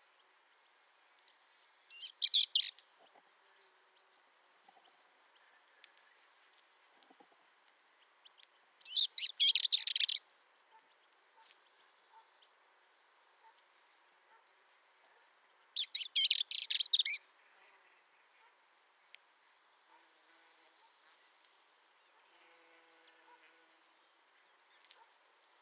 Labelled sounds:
Moltoni's Warbler (Curruca subalpina)